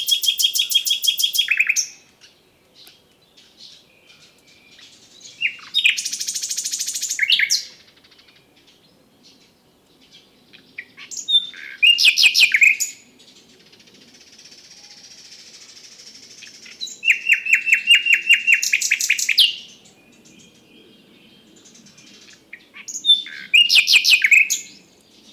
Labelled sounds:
Common Nightingale (Luscinia megarhynchos)
- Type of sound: song